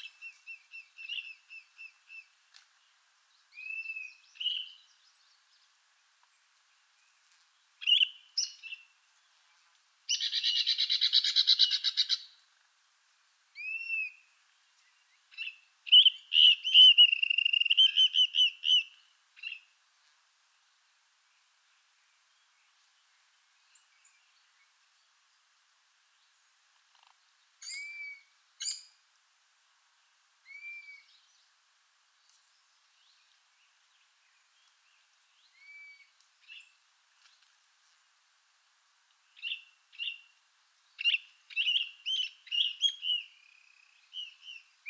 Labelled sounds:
Dusky-capped Flycatcher (Myiarchus tuberculifer)